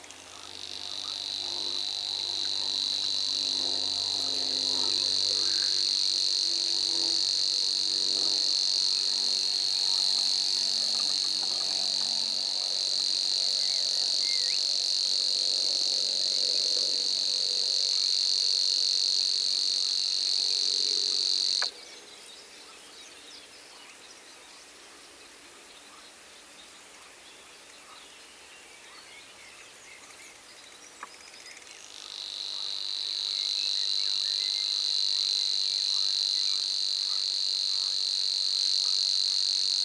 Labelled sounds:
Savi's Warbler (Locustella luscinioides)